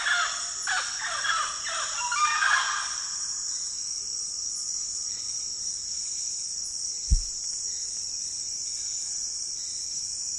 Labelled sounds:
Southern Mealy Amazon (Amazona farinosa)